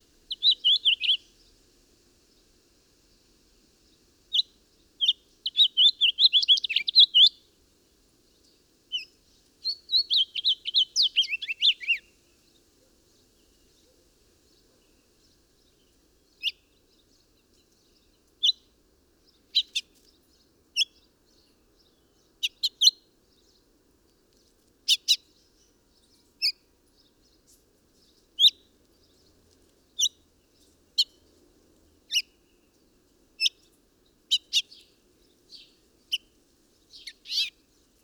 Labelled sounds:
House Finch (Haemorhous mexicanus)
- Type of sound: call, song
- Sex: male
- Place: Lomas de Bezares Miguel Hidalgo Mexico city, Mexico
- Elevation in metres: 2500
- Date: 2018-05-29 19:30
- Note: Wildtronics mono amplified Tascam DR05 Audacity normalized -2 db y Aufilter